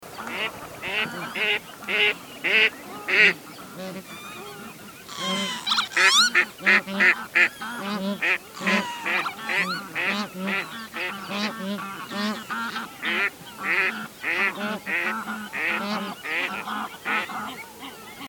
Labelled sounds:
Gadwall (Mareca strepera)
- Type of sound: call
- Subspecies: strepera
- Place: Bayankhongor, Mongolia
- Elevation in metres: 1300
- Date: 2017-05-29 07:22